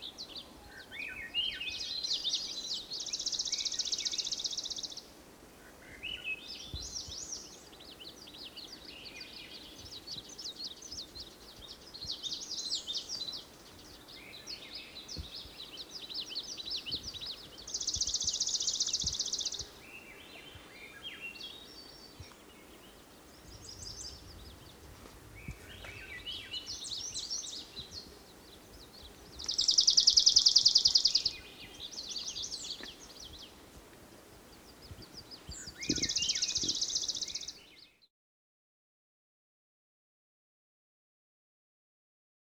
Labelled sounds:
Swamp Sparrow (Melospiza georgiana)
- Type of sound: song